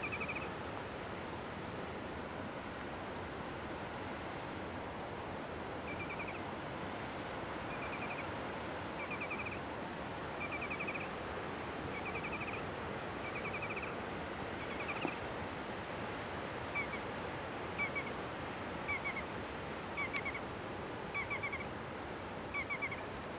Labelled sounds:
Unicolored Tapaculo (Scytalopus unicolor)
- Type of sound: song